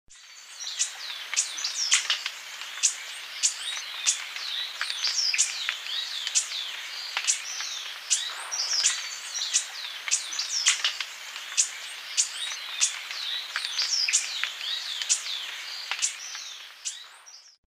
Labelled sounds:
Hoary Puffleg (Haplophaedia lugens)
- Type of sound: call
- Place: Nariño: La Planada, Colombia
- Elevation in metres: 1800